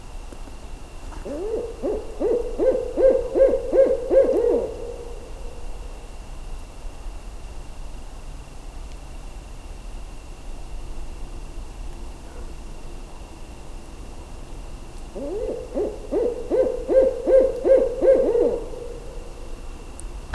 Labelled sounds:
Barred Owl (Strix varia)
- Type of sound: song
- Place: Pinecrest Trail, Jefferson County, Montana, United States
- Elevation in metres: 1400
- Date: 2013-09-05 21:30
- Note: Unusual Song with some extra hoots in the mid section. Longer than typical "Who Cooks For You?"